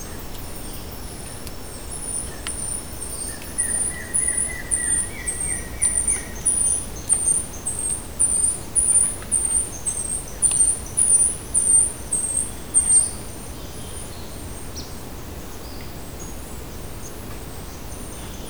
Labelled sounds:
Olive-striped Flycatcher (Mionectes olivaceus)
- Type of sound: song